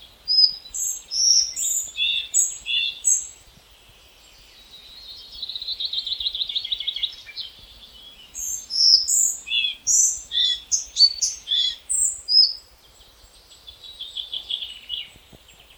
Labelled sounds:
Collared Flycatcher (Ficedula albicollis)
- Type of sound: song